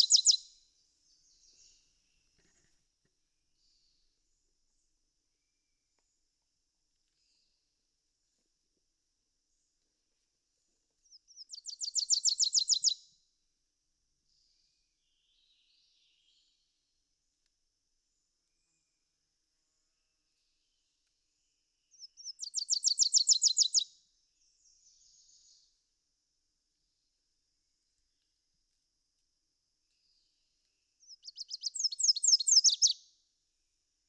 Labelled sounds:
Slate-throated Whitestart (Myioborus miniatus)
- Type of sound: song